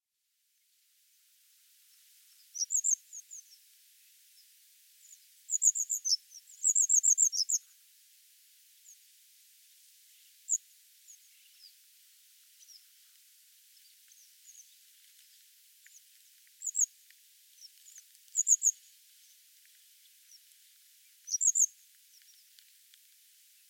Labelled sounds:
Eastern Yellow Wagtail (Motacilla tschutschensis)
- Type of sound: flight call, song
- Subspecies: macronyx
- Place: Tangshan, Hebei, China
- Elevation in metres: 0
- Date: 2013-06-01 10:30
- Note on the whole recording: Call notes and song phrases given by several birds perched and in flight